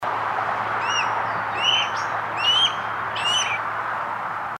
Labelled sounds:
Western Osprey (Pandion haliaetus)
- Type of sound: call
- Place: Jamaica Bay Wildlife Refuge, New York City, United States
- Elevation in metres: 0
- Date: 2014-08-03 11:00